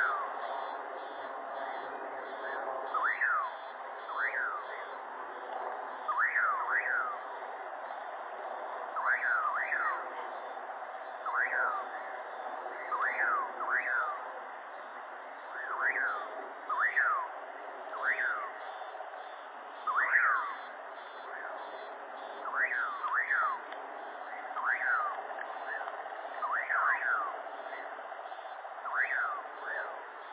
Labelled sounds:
Pauraque (Nyctidromus albicollis)
- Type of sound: song